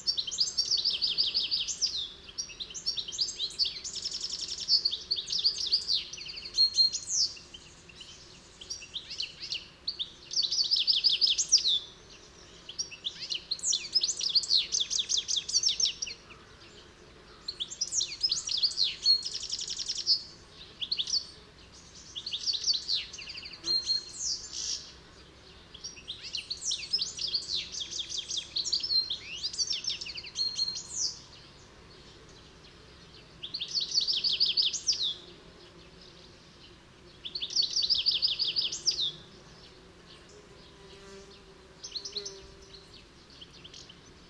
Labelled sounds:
European Goldfinch (Carduelis carduelis)
- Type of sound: song